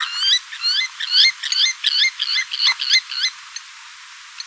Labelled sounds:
Blacksmith Lapwing (Vanellus armatus)
- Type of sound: alarm call
- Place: Somkele, North Uthungulu, KwaZulu-Natal, South Africa
- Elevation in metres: 110
- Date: 2014-05-24 13:00
- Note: two ind attacing pale crow